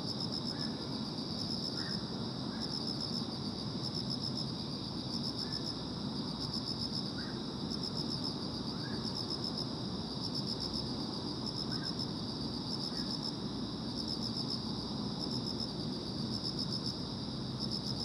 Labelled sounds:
Black-crowned Night Heron (Nycticorax nycticorax)